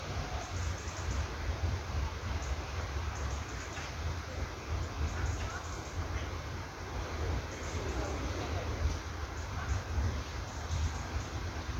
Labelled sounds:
European Robin (Erithacus rubecula)
- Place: Área Metropolitalitana y Corredor del Henares (near Madrid), Madrid, Comunidad de Madrid, Spain
- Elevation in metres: 650
- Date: 2022-10-19 15:00